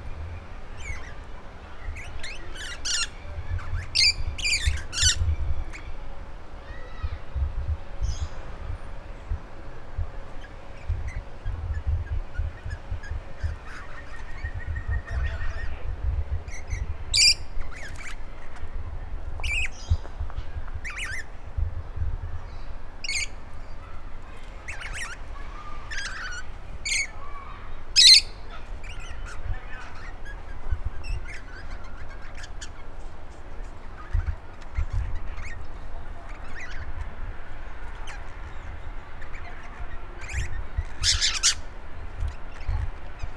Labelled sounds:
Musk Lorikeet (Glossopsitta concinna)
- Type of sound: call